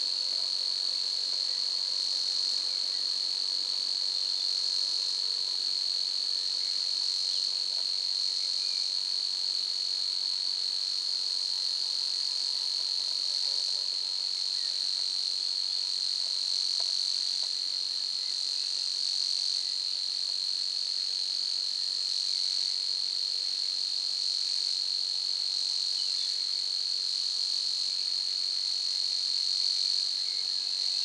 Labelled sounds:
Savi's Warbler (Locustella luscinioides)